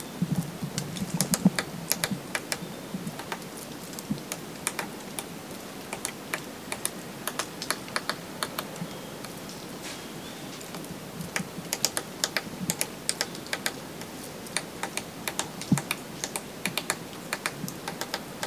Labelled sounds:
Ecuadorian Piculet (Picumnus sclateri)
- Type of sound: drumming